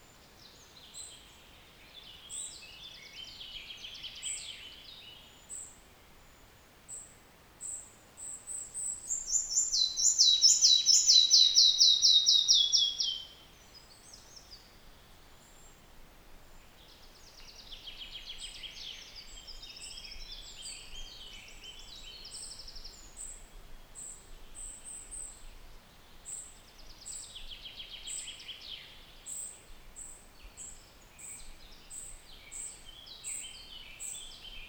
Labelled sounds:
Red-breasted Flycatcher (Ficedula parva)
- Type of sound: song